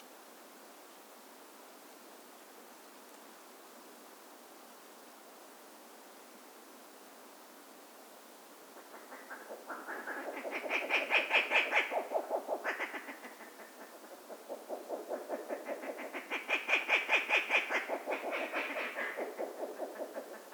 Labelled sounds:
Rufous-legged Owl (Strix rufipes)